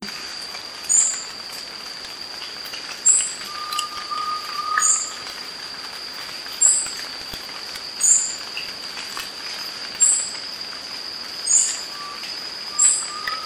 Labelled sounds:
Flame-crested Tanager (Loriotus cristatus)
- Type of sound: call
- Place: Taquaral de Goiás, Taquaral de Goiás, Goiás, Brazil
- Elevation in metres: 750
- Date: 2021-12-17 5:29